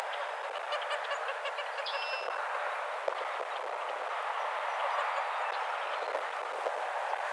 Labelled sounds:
Bufflehead (Bucephala albeola)
- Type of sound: call
- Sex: female
- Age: adult
- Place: Sandy Hook, Monmouth Co., NJ, United States
- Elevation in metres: 0
- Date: 2021-03-12 07:30
- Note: Bay